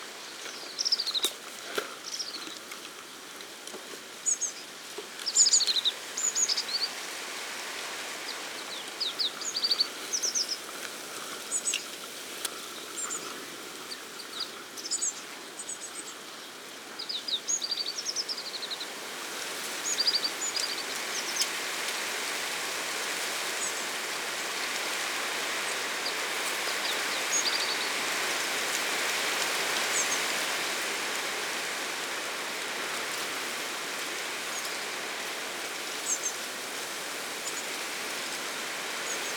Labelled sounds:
Azure Tit (Cyanistes cyanus)
- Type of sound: alarm call, call
- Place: Ivolginsky District, Buryatiya Republits, Russian Federation
- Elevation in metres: 500
- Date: 2019-06-24 06:00